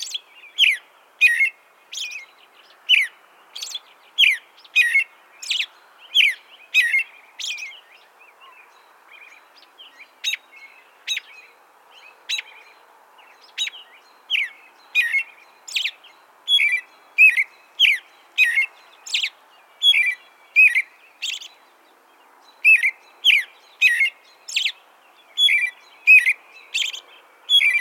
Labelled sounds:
American Robin (Turdus migratorius)
- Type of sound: song